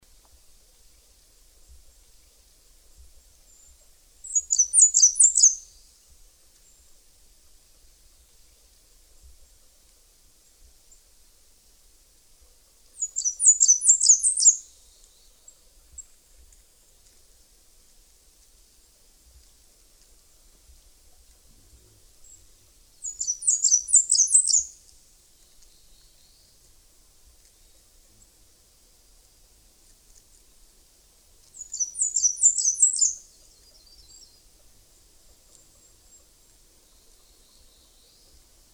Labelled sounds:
Blackburnian Warbler (Setophaga fusca)
- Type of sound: song
- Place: Parc régional des Appalaches (Saint-Fabien-de-Panet), Montmagny, Québec, Canada
- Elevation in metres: 440
- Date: 2012-05-27 10:15
- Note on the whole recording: Male changing perch frequently. Habitat: mixed forest